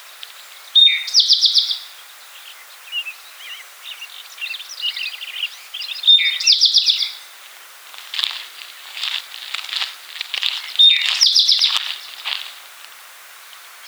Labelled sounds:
Spotted Towhee (Pipilo maculatus)
- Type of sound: song